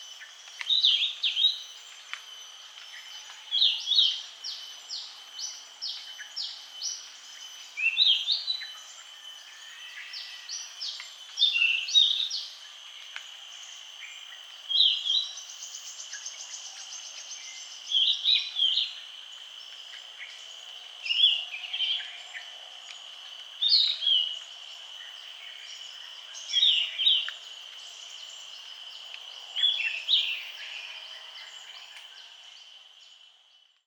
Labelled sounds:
Yellow-rumped Flycatcher (Ficedula zanthopygia)
- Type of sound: song